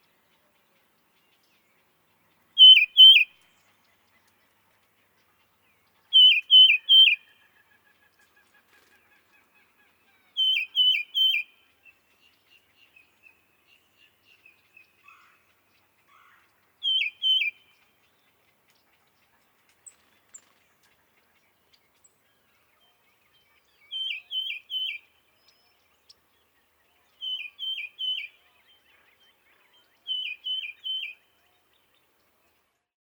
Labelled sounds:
Tufted Titmouse (Baeolophus bicolor)